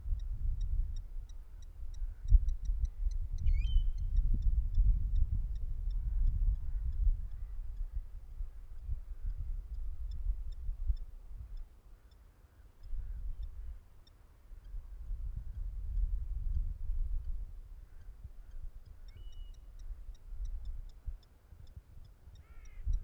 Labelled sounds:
Water Rail (Rallus aquaticus)
- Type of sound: call
- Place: Great Britain (near Saint Osyth), Essex, England, United Kingdom
- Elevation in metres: 0
- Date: 2020-12-22 10:00